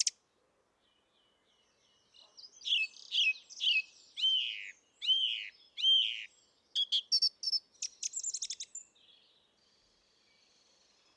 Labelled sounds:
Song Thrush (Turdus philomelos)